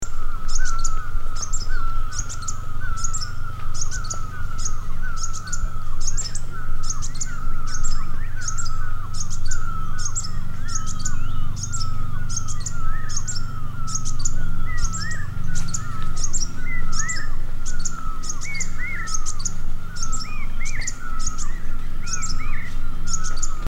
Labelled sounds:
Green-tailed Sunbird (Aethopyga nipalensis)
- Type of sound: call
- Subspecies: nipalensis
- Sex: male
- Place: Eaglenest Wildlife Sanctuary, Arunachal Pradesh, India
- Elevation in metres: 2500
- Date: 2011-04-17 11:00